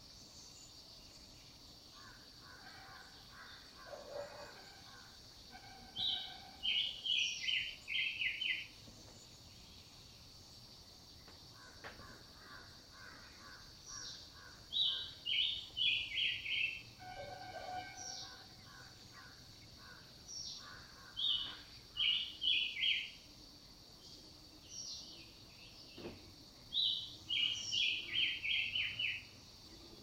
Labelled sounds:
Large-billed Crow (Corvus macrorhynchos)
- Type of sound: call